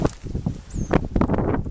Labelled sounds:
Red-throated Pipit (Anthus cervinus)
- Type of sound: call, flight call
- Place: Ireland, Cork, County Cork
- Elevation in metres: 0
- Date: 2017-10-10 11:15
- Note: Not sure how to edit out the background wind noise so this is an unedited clip. Irish tick and self found tick all in one!